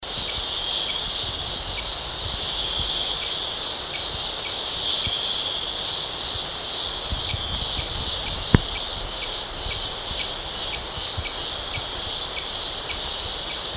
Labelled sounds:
Long-billed Hermit (Phaethornis longirostris)
- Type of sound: song
- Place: La Selva Biological Station, Sarapiqui, Heredia, Costa Rica
- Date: 2010-07-13 9:10